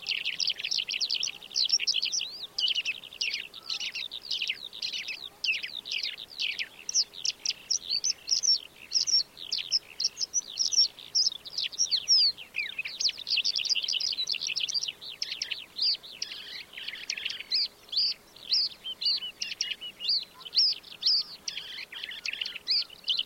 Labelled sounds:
Asian Short-toed Lark (Alaudala cheleensis)
- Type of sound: song